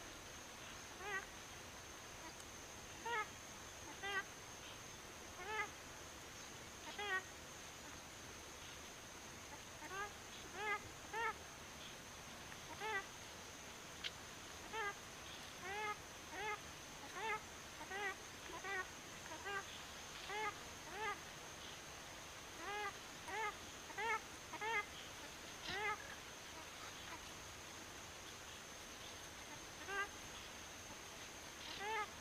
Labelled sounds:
Western Swamphen (Porphyrio porphyrio)
- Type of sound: call